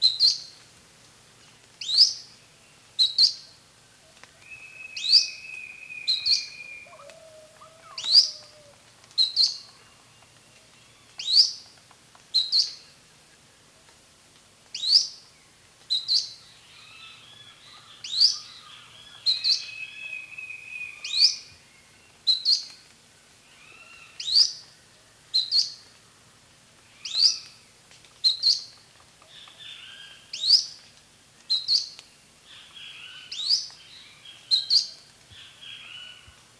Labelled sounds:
Grey-bellied Spinetail (Synallaxis cinerascens)
- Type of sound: song